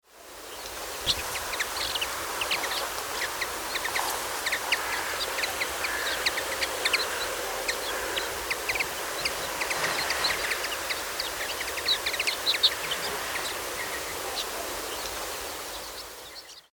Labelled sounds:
Common Linnet (Linaria cannabina)
- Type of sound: call
- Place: Chaam, Alphen-Chaam, Noord-Brabant, Netherlands
- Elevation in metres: 10
- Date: 2019-08-18 14:00
- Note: ca 30 vogels opvliegend en fouragerend